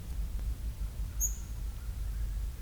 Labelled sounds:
Buff-throated Saltator (Saltator maximus)
- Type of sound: call
- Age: adult
- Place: Hidrolândia, Mata do bacuri - Goiás, Brazil
- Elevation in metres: 750
- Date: 2023-06-18 7:37
- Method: in the hand